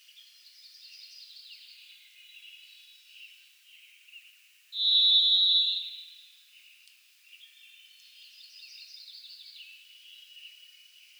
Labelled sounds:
Varied Thrush (Ixoreus naevius)
- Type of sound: song